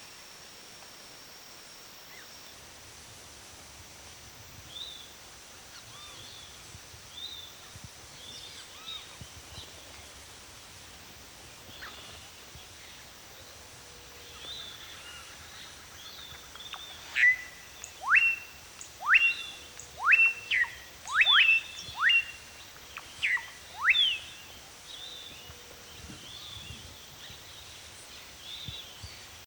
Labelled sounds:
Melodious Blackbird (Dives dives)